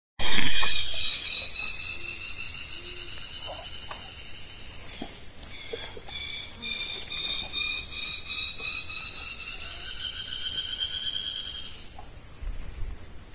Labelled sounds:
Fire-tufted Barbet (Psilopogon pyrolophus)
- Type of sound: song
- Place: Gunung Ciremai National Park, Kuningan Regency, West Java, Indonesia
- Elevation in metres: 1600
- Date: 2022-05-04 09:30